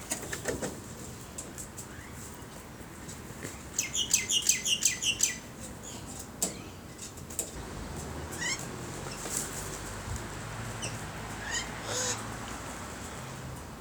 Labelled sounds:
Australian White Ibis (Threskiornis molucca)
- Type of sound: call